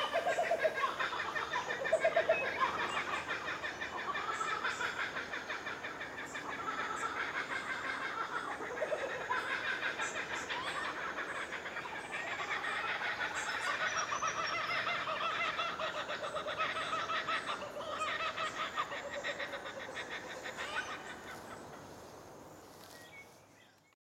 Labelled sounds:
Laughing Kookaburra (Dacelo novaeguineae)
- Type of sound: call